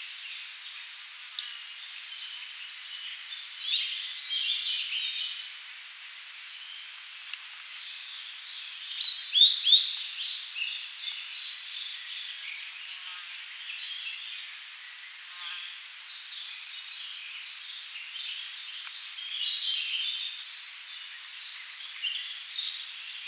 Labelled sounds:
Collared Flycatcher (Ficedula albicollis)